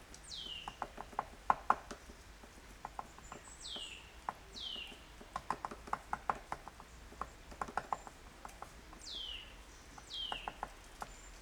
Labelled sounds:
Great Spotted Woodpecker (Dendrocopos major)
- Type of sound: call